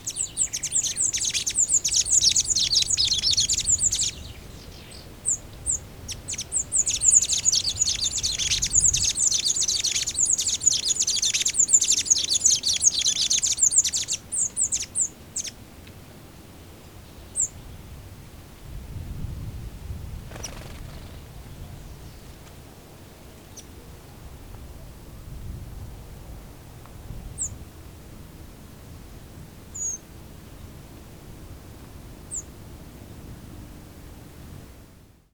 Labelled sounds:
Burnished-buff Tanager (Stilpnia cayana)